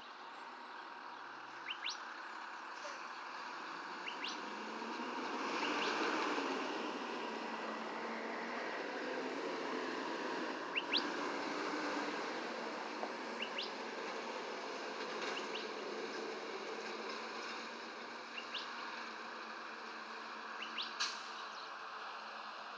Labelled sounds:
Curve-billed Thrasher (Toxostoma curvirostre)
- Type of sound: call